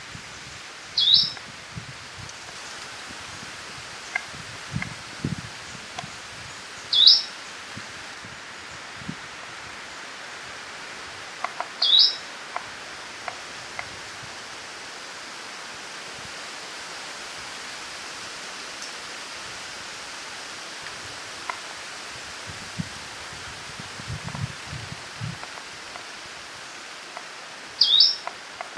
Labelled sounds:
Forest Elaenia (Myiopagis gaimardii)
- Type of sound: call
- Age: adult
- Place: Goiânia, Goiás, Fazenda Lageado, Brazil
- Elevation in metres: 900
- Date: 2022-07-01 7:19